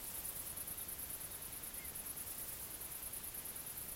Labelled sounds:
Little Bittern (Ixobrychus minutus)
- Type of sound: nocturnal flight call
- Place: EIN Alta Garrotxa - Collada Fonda, Spain
- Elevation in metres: 1300
- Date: 2020-08-21 21:35